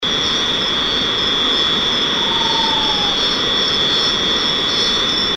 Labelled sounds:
Choco Screech Owl (Megascops centralis)
- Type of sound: song
- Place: Santo Domingo: Loma Panecillo, Ecuador
- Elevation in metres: 700
- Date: 1991-10-15